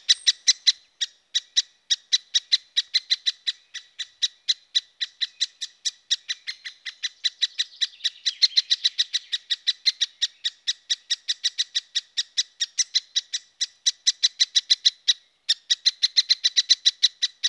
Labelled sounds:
Lesser Spotted Woodpecker (Dryobates minor)
- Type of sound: alarm call